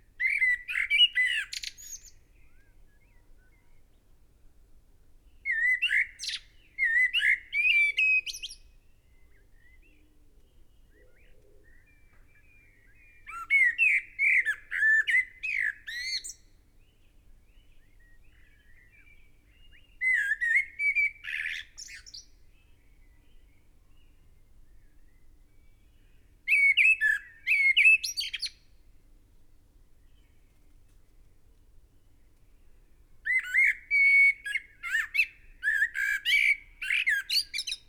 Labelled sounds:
Common Blackbird (Turdus merula)
- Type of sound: song